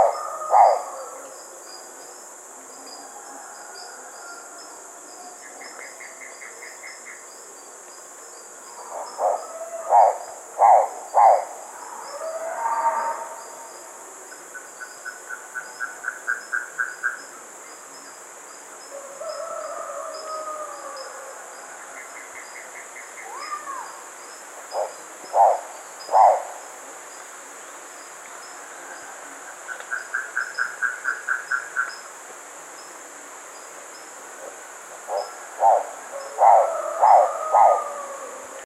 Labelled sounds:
Hartlaub's Turaco (Tauraco hartlaubi)
- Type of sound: song